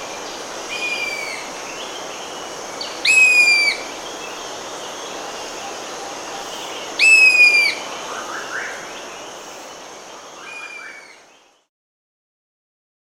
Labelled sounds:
Black-and-yellow Broadbill (Eurylaimus ochromalus)
- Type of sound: call